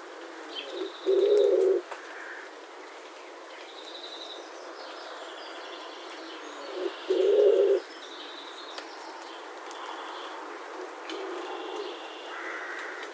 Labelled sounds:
Common Wood Pigeon (Columba palumbus)
- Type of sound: song